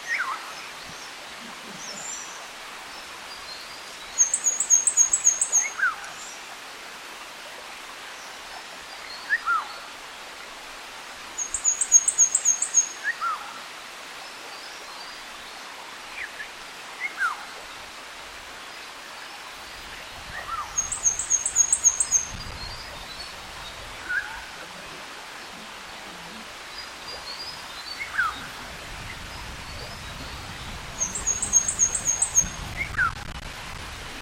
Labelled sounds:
Blue-cheeked Flowerpecker (Dicaeum maugei)
- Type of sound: song